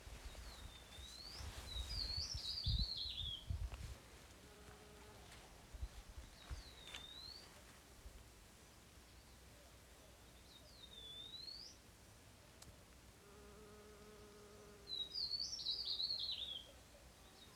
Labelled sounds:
Chinese Cupwing (Pnoepyga mutica)
- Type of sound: song
- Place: Riyueping, Xiling Snow Mountain, Chengdu, Sichuan, China
- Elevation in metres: 3200
- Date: 2022-07-01 15:25